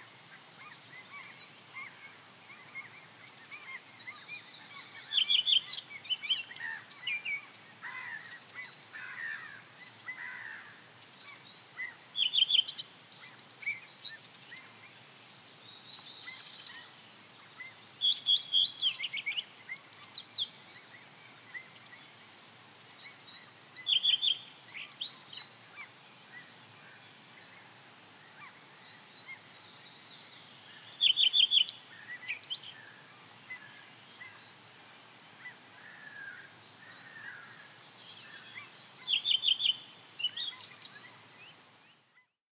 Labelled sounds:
Common Redstart (Phoenicurus phoenicurus)
- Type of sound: song